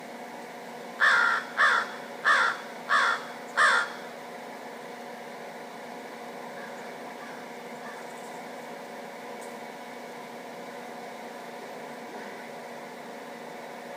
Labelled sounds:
American Crow (Corvus brachyrhynchos)
- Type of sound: call
- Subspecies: brachyrhynchos
- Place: Université Sainte-Anne, Pointe-de-L'Église (Church Point), Clare, Nova Scotia, Canada
- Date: 2015-08-05 06:00